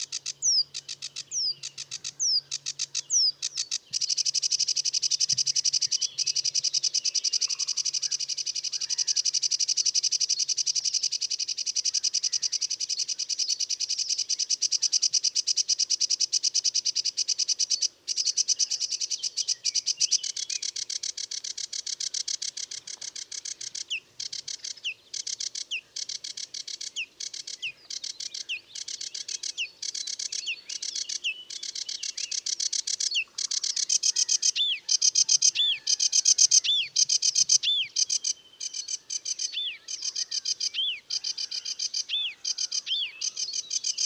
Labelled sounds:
Eurasian Reed Warbler (Acrocephalus scirpaceus)
- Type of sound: song
- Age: adult
- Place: Hörningsholm, Sundsvall, Västernorrlands län, Sweden
- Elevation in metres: 0
- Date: 2021-06-19 07:30
- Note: slight high-pass filter